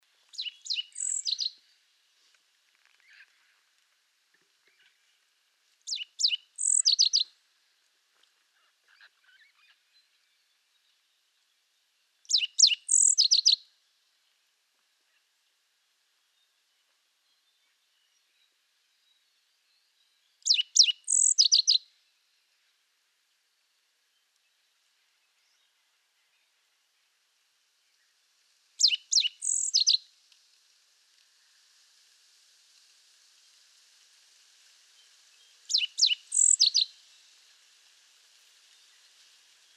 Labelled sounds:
Rusty Sparrow (Aimophila rufescens)
- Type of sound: song
- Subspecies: mcleodii
- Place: Rancho Santa Barbara, Sonora, Mexico
- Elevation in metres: 1200
- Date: 2018-05-12 06:26
- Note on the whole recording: interval altered at 2:36, 3:09, 4:05, and 4:27; singing from 8-10m up on top of a leafless oak tree